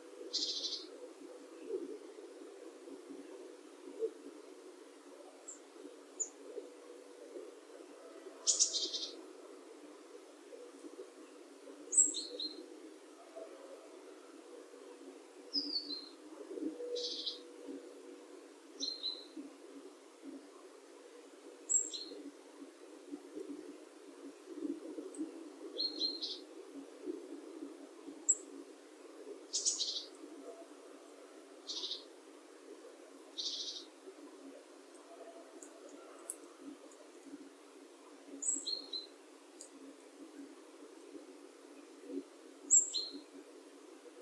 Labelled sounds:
Great Tit (Parus major)
- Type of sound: call